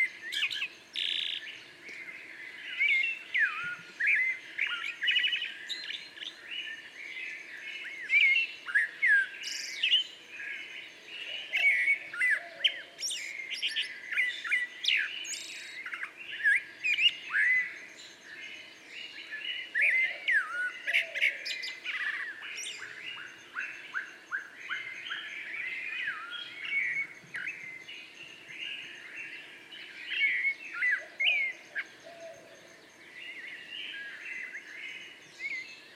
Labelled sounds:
Rufous-backed Thrush (Turdus rufopalliatus)
- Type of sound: song